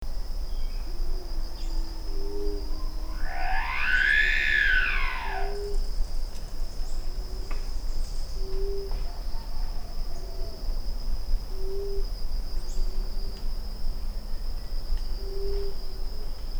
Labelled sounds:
Wattled Guan (Aburria aburri)
- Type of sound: song
- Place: Distrito Metropolitano de Quito, Pichincha, Parroquia Nanegalito, Nueva Granada, Hacienda Los Yumbos, Ecuador
- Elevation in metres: 1600
- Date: 2021-10-17 16:06